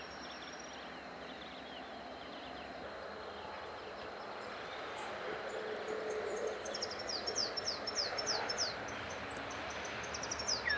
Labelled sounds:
Hooded Tanager (Nemosia pileata)
- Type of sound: song
- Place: Parque Estadual Altamiro de Moura Pacheco, Goianápolis, Goiás, Brazil
- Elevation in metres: 800
- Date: 2022-10-20 5:46